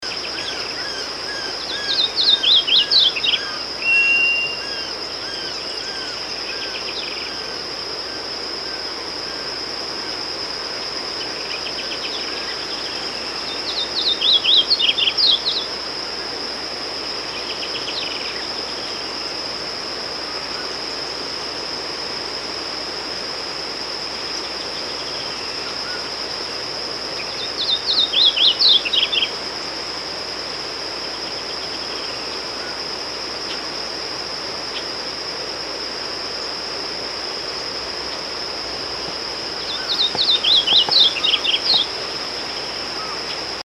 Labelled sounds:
Southern Yellowthroat (Geothlypis velata)
- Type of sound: song
- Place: Corredor do Pinheiro road, Cordões Litorâneos region, Rio Grande, Rio Grande do Sul, Brazil
- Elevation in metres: 10
- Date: 2019-11-22 08:00